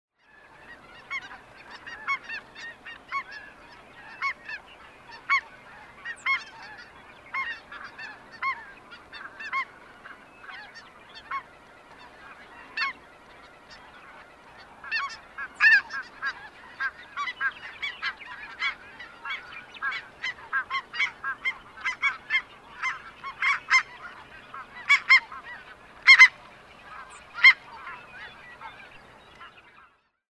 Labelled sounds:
Ross's Goose (Anser rossii)
- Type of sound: flight call
- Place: Vendel Road, Salton Sea NWR, Brawley, Imperial County, California, United States
- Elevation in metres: -70
- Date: 2018-01-19 10:54
- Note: three in flight over geese flock on field